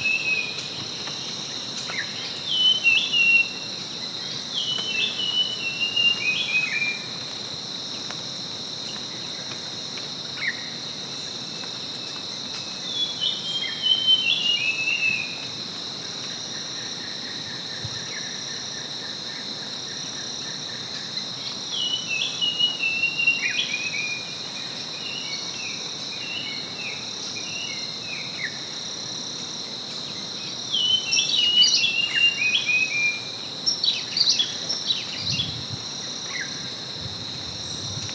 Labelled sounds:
Streak-breasted Fantail (Rhipidura dedemi)